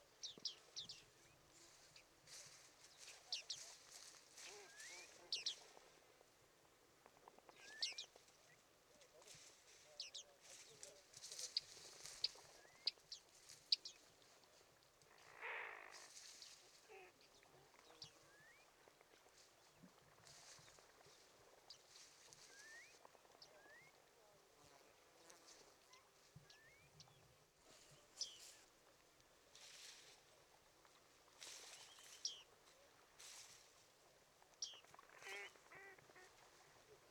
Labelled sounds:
Bearded Reedling (Panurus biarmicus)
- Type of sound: call